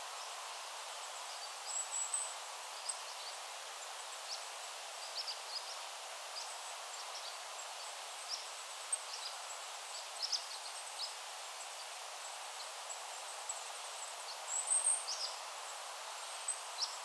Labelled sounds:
Goldcrest (Regulus regulus)